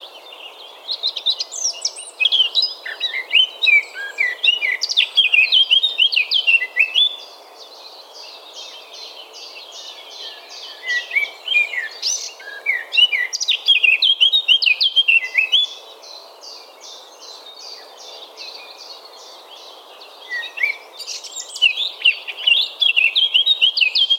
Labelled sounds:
Eurasian Blackcap (Sylvia atricapilla)
- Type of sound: song
- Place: Augsburg, Siebentischwald, near Alte Schiessheide, Germany
- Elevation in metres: 500
- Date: 2014-05-10 07:30
- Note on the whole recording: in mixed forest near a little heath